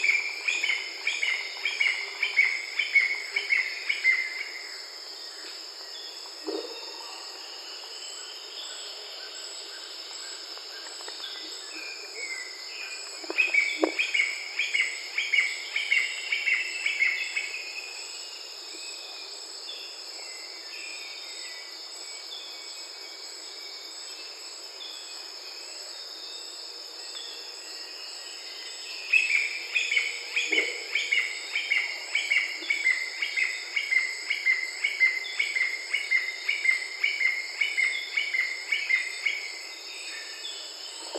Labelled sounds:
Strong-billed Woodcreeper (Xiphocolaptes promeropirhynchus)
- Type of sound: song